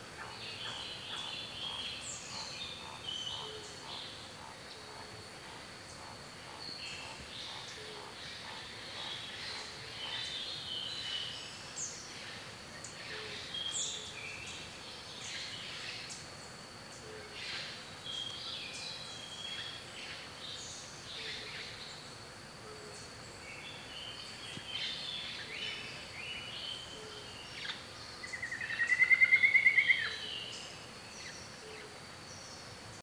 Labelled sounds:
Rusty-breasted Antpitta (Grallaricula ferrugineipectus)
- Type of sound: song